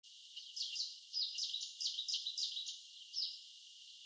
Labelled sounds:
Cetti's Warbler (Cettia cetti)
- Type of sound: song
- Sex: male
- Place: parque del alamillo, sevilla, andalucía, Spain
- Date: 2015-09-28
- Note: La vegetación de este parque se ha basado en árboles y arbustos autóptonos, y además se ha aprovechado el curso del río Guadalquivir, que corre cerca de él, para hacerle dos lagunas. por estos motivos hay mucha diversidad ornitológica en el lugar